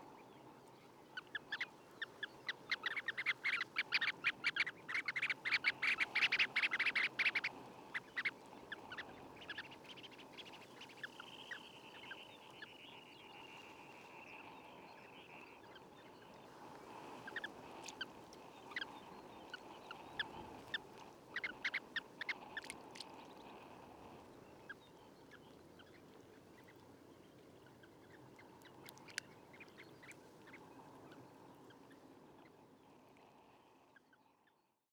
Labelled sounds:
Red Phalarope (Phalaropus fulicarius)
- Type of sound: song